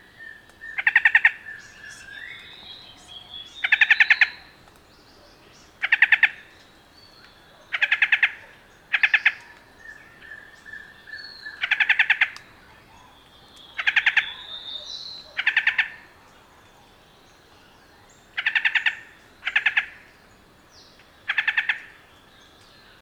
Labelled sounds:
Henna-hooded Foliage-gleaner (Clibanornis erythrocephalus)
- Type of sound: song